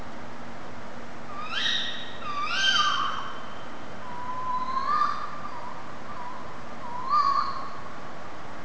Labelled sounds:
Tawny Owl (Strix aluco)
- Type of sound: call
- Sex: male
- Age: adult
- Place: Sološnica, Malacky District, Bratislava Region, Slovakia
- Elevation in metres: 380
- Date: 2023-11-13 00:00
- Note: automatic recording in the predominantly beech forest with fragments of conifers